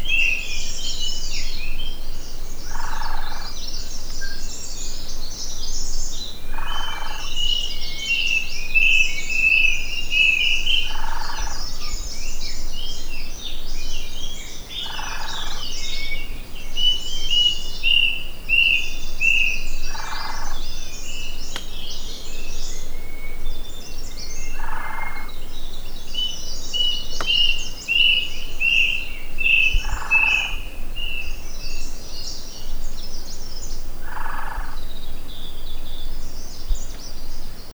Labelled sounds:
Moustached Kingfisher (Actenoides bougainvillei)